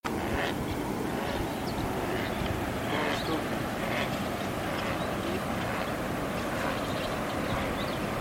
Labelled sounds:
Goliath Heron (Ardea goliath)
- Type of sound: flight call
- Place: Peddie (near Hamburg), Amatole, Eastern Cape, South Africa
- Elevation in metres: 40
- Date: 2015-01-24 09:30
- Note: Bird was calling while flying overhead